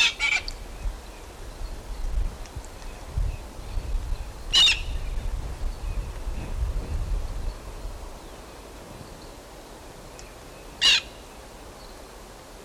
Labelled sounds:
Golden-plumed Parakeet (Leptosittaca branickii)
- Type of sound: call